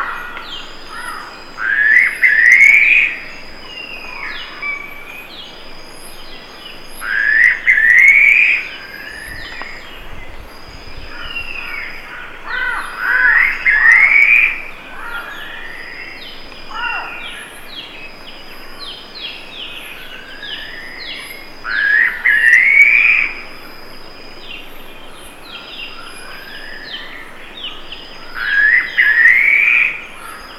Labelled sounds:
Black-faced Pitta (Pitta anerythra)
- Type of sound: song